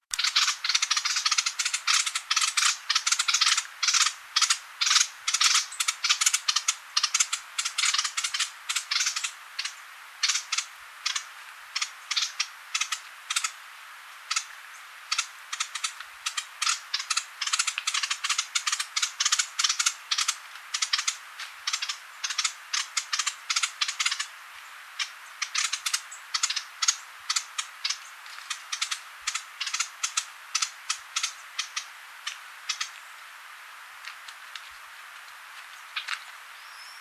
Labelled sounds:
Peruvian Wren (Cinnycerthia peruana)
- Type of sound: call
- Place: Apaya-Andamarca road, Junín, Peru
- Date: 2008-08-06 16:30
- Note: ID certainty 100%. (Archiv. tape 538 side A track 88 seq. A)